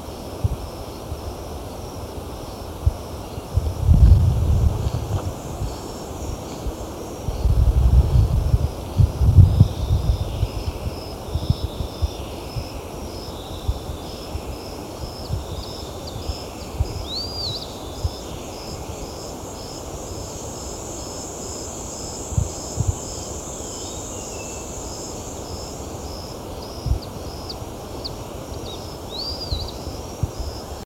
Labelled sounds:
Double-toothed Kite (Harpagus bidentatus)
- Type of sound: display flight